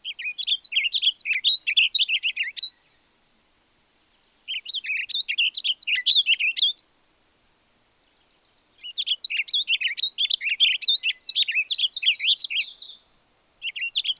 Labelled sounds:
Warbling Vireo (Vireo gilvus)
- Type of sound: song